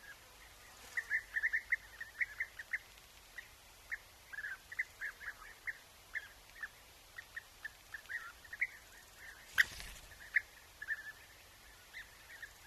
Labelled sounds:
European Bee-eater (Merops apiaster)